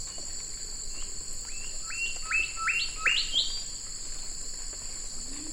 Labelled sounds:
Mangrove Whistler (Pachycephala cinerea)
- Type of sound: song
- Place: Linggi, Simeulue, Indonesia
- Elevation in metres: 50
- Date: 2019-07-12 08:00